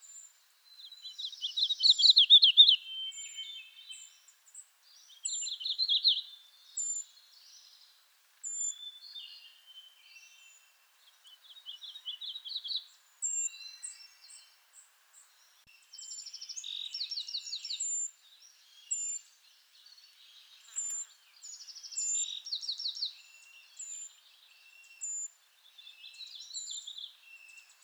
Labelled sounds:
Brown Creeper (Certhia americana)
- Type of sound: call